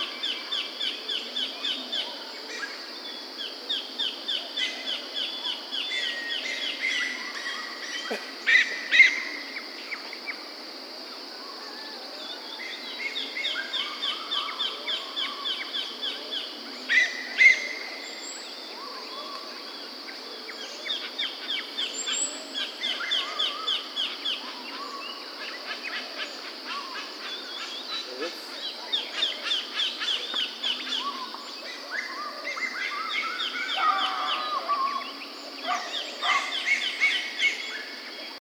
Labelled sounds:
Pacific Koel (Eudynamys orientalis)
- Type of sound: call